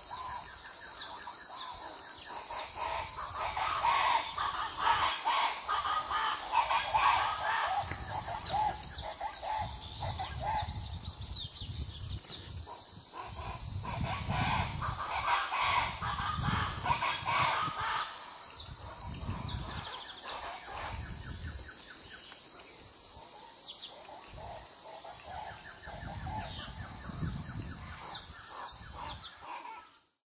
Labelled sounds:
Rufous-headed Chachalaca (Ortalis erythroptera)
- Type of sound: song